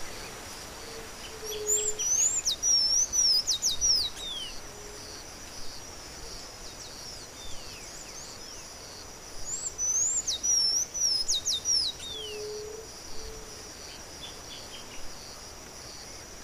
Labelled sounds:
Sayaca Tanager (Thraupis sayaca)